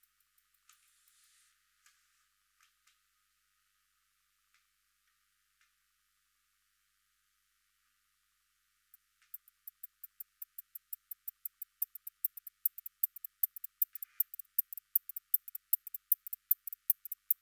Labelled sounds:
Hvar Saw Bush-cricket (Barbitistes kaltenbachi)
- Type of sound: calling song